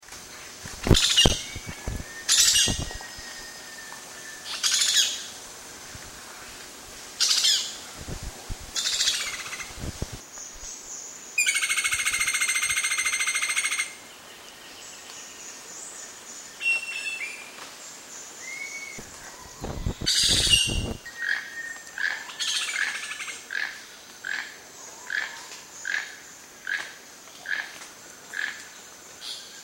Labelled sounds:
Cinnamon Woodpecker (Celeus loricatus)
- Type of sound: alarm call, call, flight call, song
- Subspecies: mentalis
- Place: Pipeline Road, Panama
- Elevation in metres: 70
- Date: 2015-10-01 10:30
- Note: A pair nesting